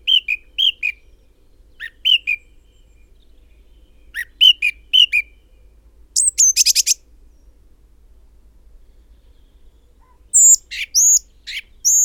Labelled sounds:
Song Thrush (Turdus philomelos)
- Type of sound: song